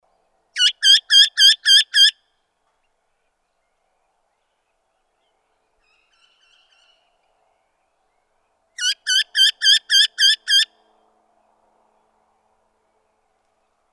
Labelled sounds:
Red-throated Wryneck (Jynx ruficollis)
- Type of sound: song
- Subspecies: ruficollis
- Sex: male
- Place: Emalahleni Local Municipality (near Emalahleni), Nkangala, Mpumalanga, South Africa
- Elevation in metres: 1500
- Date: 2020-08-15 08:30